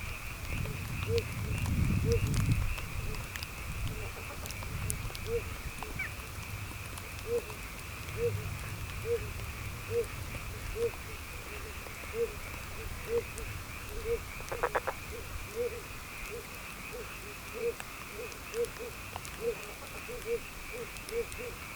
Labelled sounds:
Von Schrenck's Bittern (Ixobrychus eurhythmus)
- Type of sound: song